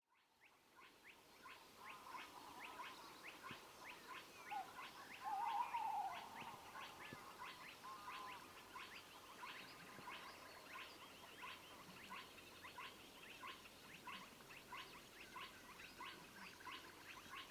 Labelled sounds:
Tawny Owl (Strix aluco)
- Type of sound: call, duet
- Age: adult
- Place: Angarnsjöängen, Vallentuna Municipality, Stockholms län, Sweden
- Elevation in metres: 10
- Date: 2022-05-20 03:00
- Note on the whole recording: Pair calling before dawn